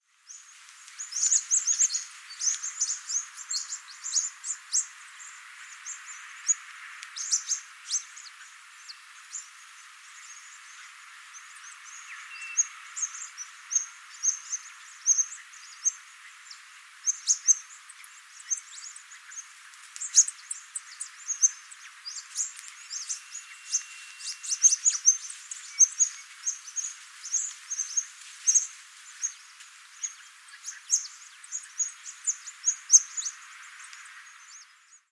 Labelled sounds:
New Holland Honeyeater (Phylidonyris novaehollandiae)
- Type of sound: call
- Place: Royal National Park, New South Wales, Australia
- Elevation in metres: 50
- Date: 2013-07-03 11:00